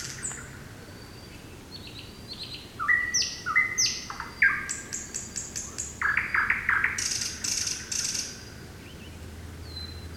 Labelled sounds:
Thrush Nightingale (Luscinia luscinia)
- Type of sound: song